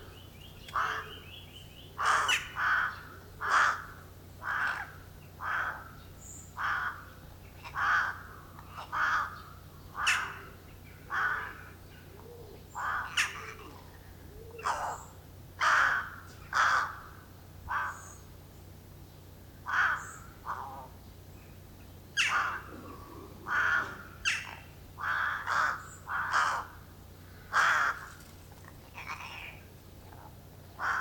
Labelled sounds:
Rook (Corvus frugilegus)
- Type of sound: call
- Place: Târgu Mureș, Municipiul Târgu - Mureș, Județul Mureș, Romania
- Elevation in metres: 320
- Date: 2022-03-18 06:30